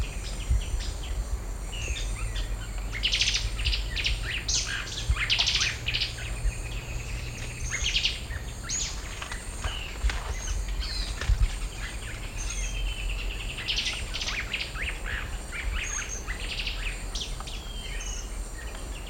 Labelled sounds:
Cinereous Antshrike (Thamnomanes caesius)
- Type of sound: song